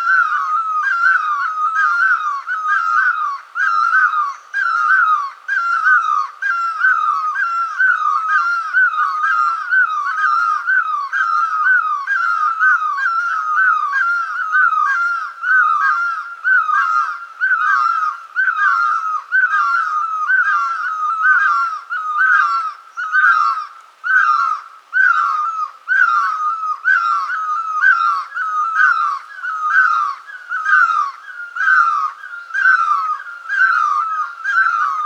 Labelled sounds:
Great Barbet (Psilopogon virens)
- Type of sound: song